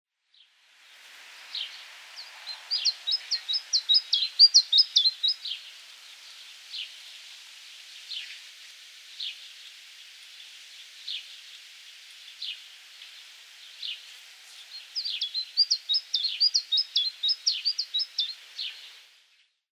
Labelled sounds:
Common Chiffchaff (Phylloscopus collybita)
- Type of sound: song
- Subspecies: tristis
- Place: Korgalzhyn, Akmola, Kazakhstan
- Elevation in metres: 320
- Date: 2013-06-19 15:00